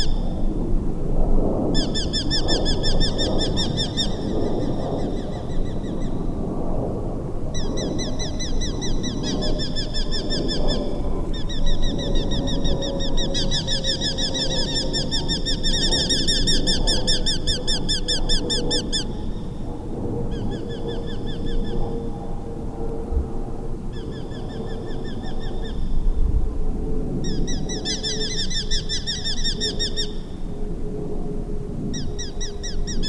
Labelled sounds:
Eurasian Hobby (Falco subbuteo)
- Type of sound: begging call